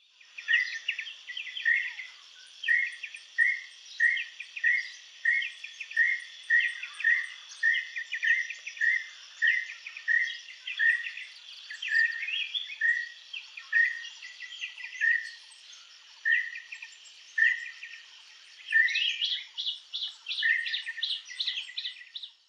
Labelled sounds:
Blue-eared Barbet (Psilopogon duvaucelii)
- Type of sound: song
- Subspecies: cyanotis
- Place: Phahom slope forest, Vientiane Province, Laos
- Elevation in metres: 900
- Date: 2022-04-17 09:15